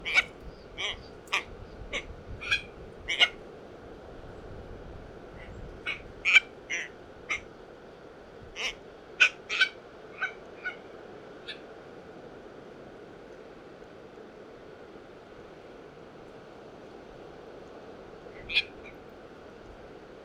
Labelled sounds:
Red-tailed Tropicbird (Phaethon rubricauda)
- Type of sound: flight call
- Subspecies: melanorhynchos
- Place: Tuamotus Islands, The Tuamotu and Gambier Islands, France
- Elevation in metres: 0
- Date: 2021-01-25 16:00